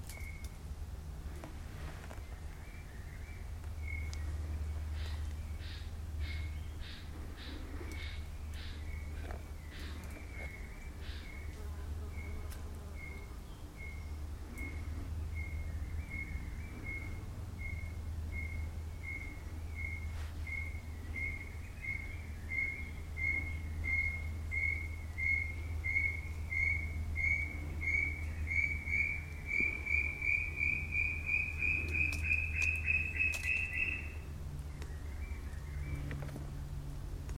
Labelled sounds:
Brown Tinamou (Crypturellus obsoletus)